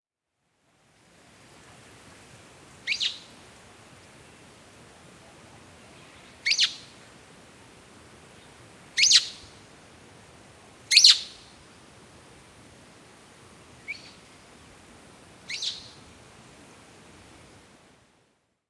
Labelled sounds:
White-bellied Cuckooshrike (Coracina papuensis)
- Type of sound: call
- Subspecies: oriomo
- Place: Twelve Mile Lagoon, Lakefield National Park, Queensland, Australia
- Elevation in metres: 50
- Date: 2018-09-04 10:00